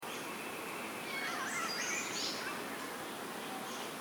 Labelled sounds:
Olive-breasted Greenbul (Arizelocichla kikuyuensis)
- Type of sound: call
- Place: Gwassi Hills, Kenya
- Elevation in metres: 2200
- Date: 2015-10-28 10:30